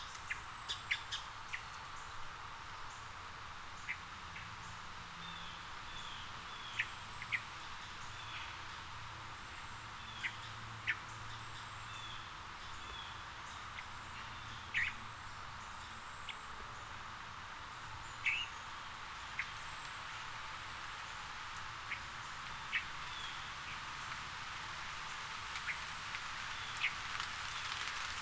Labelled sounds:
Hermit Thrush (Catharus guttatus)
- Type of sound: call